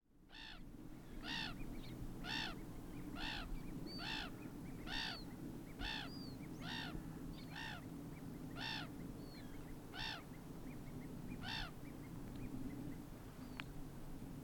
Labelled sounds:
Black-headed Gull (Chroicocephalus ridibundus)
- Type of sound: call
- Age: adult, juvenile
- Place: Elly Beach, Belmullet Peninsula, Ireland
- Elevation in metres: 0
- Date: 2021-07-20 06:30
- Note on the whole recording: Calls from birds on misty beach not long after dawn; mainly adult but thin, shrill call should be be juvenile